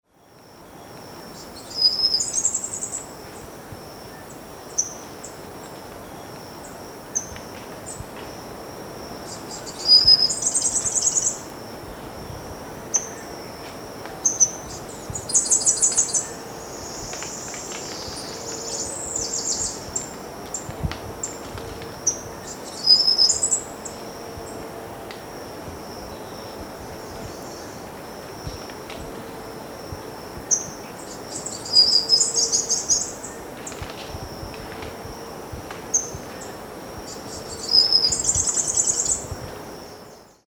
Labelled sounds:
Slate-colored Seedeater (Sporophila schistacea)
- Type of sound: song
- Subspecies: incerta
- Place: Carchi: Chilma, Ecuador
- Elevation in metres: 1845
- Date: 2002-02-06 08:40